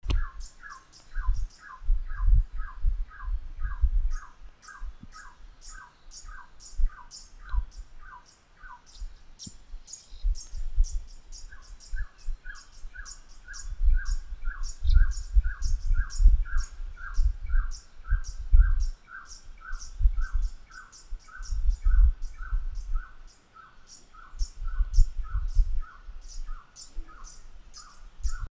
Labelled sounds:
Chestnut Wood Quail (Odontophorus hyperythrus)
- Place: Reserva Rio Blanco, Aguas de Manizales, Manizales, Colombia
- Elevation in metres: 2600
- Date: 2023-06-11 07:00